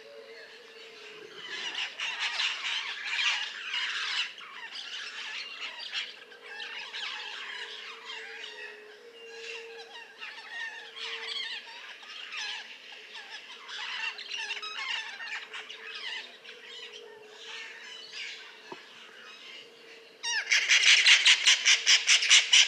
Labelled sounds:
White-fronted Amazon (Amazona albifrons)
- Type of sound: call